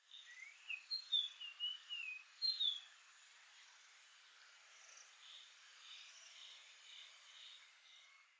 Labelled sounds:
Chestnut-breasted Nigrita (Nigrita bicolor)
- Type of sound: song
- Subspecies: bicolor
- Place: Wulki Farm, Careysburg, Montserrado, Liberia
- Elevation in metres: 30
- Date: 2015-08-23 14:00
- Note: On edge of forest above a small stream